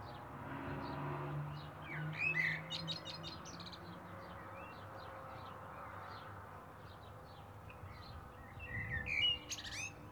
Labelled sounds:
Common Blackbird (Turdus merula)
- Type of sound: song